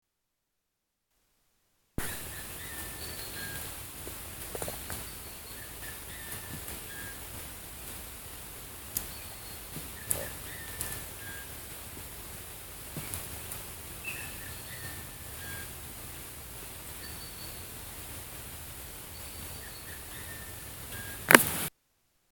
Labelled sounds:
Eurasian Bullfinch (Pyrrhula pyrrhula)
- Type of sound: call
- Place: Sankt Veit im Mühlkreis, Rohrbach District, Upper Austria, Austria
- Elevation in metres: 700
- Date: 2014-02-15 12:30
- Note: bei einem Waldspaziergang gehört